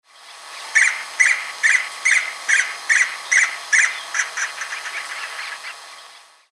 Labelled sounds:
Spot-winged Falconet (Spiziapteryx circumcincta)
- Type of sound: song
- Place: RP Chancani, Cordoba, Argentina
- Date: 2001-08-17